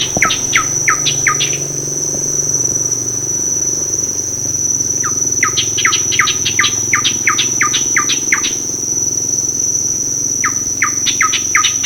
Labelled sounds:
Grey-cheeked Tit-Babbler (Mixornis flavicollis)
- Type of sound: song
- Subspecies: prillwitzi
- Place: Kangayan, Sumenep Regency, East Java, Indonesia
- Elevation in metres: 40
- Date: 2010-12-19 05:28
- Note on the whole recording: this babbler is still treated as a race of Macronus flavicollis, which however is incorrect. Its song and morphology clearly show that it is more related to Macronus bornensis. Papeers on this matter are being prepared/submitted